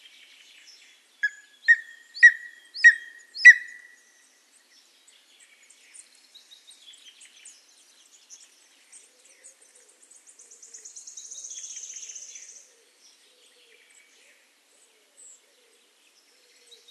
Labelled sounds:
Greater Spotted Eagle (Clanga clanga)
- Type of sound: call